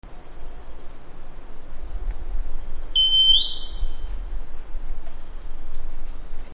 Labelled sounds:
Grey-tailed Piha (Snowornis subalaris)
- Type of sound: song
- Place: Wildsumaco, 5km NW Guagua Sumaco, Napo, Ecuador
- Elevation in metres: 1350
- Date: 2007-11-09 09:45